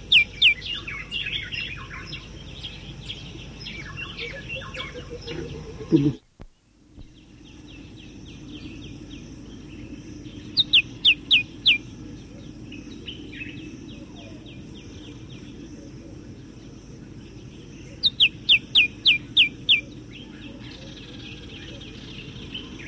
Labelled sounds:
Splendid Sunbird (Cinnyris coccinigastrus)
- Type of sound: song